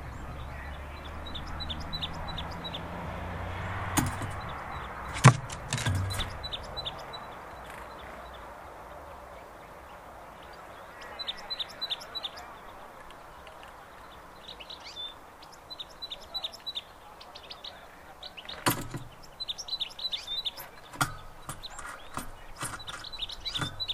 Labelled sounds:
Great Tit (Parus major)